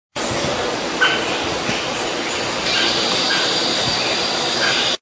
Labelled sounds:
White-winged Cotinga (Xipholena atropurpurea)
- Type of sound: call
- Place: Mata do Dêra, Us. Trapiche, Sirinhaém, Pernambuco, Brazil
- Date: 2006-12-17
- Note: Canopy of forest